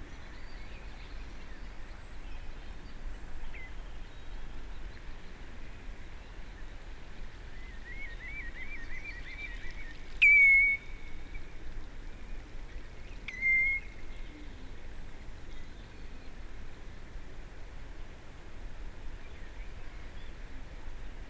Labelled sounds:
Common Redshank (Tringa totanus)
- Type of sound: call